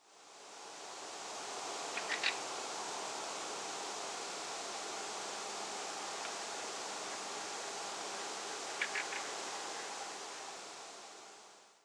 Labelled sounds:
Ring Ouzel (Turdus torquatus)
- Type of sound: flight call, nocturnal flight call
- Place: Arnhem, Arnhem, Gelderland, Netherlands
- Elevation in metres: 10
- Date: 2019-04-17 04:08